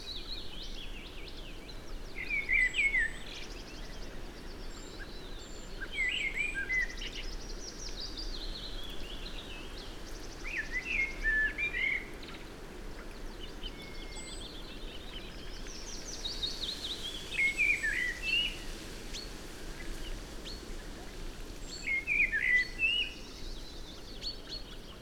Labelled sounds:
Mistle Thrush (Turdus viscivorus)
- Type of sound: song